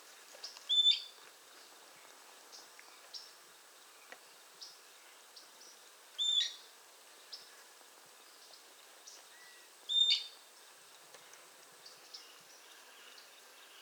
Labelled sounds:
Northern Beardless Tyrannulet (Camptostoma imberbe)
- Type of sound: call
- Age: adult
- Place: San Bernardino National Wildlife Refuge, Cochise County, Arizona, United States
- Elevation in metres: 1100
- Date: 2023-03-16 09:01
- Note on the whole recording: eventually seen in the canopy of an 18-20m cottonwood, calling as it actively forages; off mic the first 50 seconds (C); some variation in the calls (or more than one call type); best 1:06 to 2:12 (A)